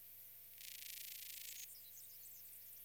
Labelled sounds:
Ebner's Bright Bush-cricket (Poecilimon ebneri)
- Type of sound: calling song
- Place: Florina, Vevi SE Florina, Greece
- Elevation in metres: 800
- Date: 1980-06-30